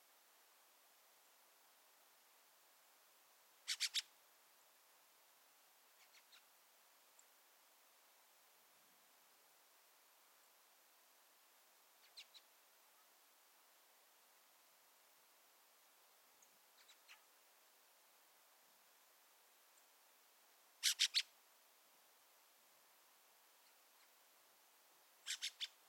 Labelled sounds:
Ring Ouzel (Turdus torquatus)
- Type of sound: call